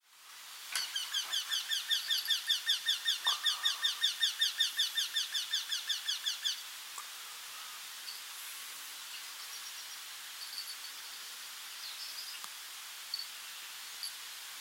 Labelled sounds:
Eurasian Wryneck (Jynx torquilla)
- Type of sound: song
- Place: Vailhourles, Aveyron, Occitanie, France
- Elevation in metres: 360
- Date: 2020-04-12 09:00
- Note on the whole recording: Recorded with a mobile phone. High-pass filtered (1200Hz, 12dB)